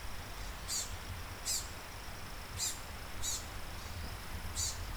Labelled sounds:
Red-legged Honeycreeper (Cyanerpes cyaneus)
- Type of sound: call
- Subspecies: holti
- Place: Lavras, Rio Bonito, Rio de Janeiro, Brazil
- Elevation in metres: 320
- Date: 2020-02-29 07:00